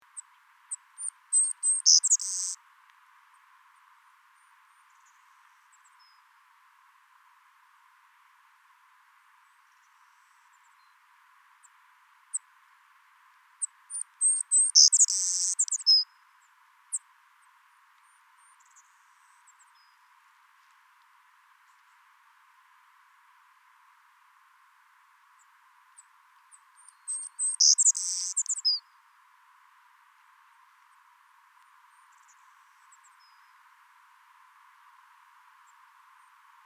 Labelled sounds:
Savannah Sparrow (Passerculus sandwichensis)
- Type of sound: song
- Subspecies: beldingi
- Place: Tijuana Slough NWR, San Diego Co., California, United States
- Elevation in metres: 0
- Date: 2009-01-08 07:50
- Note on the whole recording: 'Belding's' Sparrow, a potential split